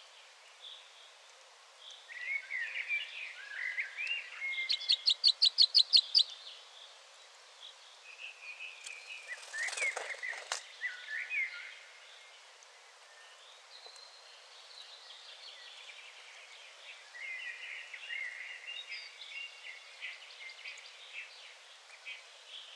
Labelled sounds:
Meadow Pipit (Anthus pratensis)